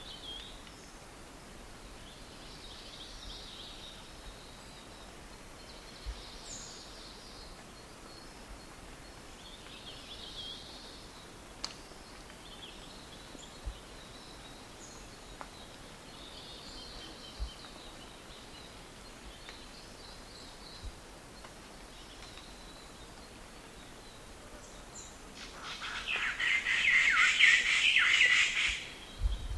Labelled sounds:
Malia (Malia grata)
- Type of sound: call